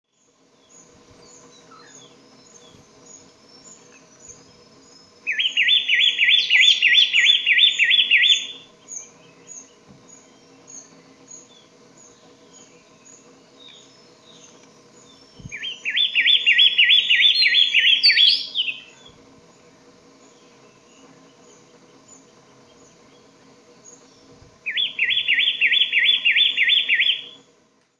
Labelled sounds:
Himalayan Cutia (Cutia nipalensis)
- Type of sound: song
- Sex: male
- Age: adult
- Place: Selangor; Fraser's Hill, Malaysia
- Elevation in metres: 1300
- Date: 2023-06-01 07:30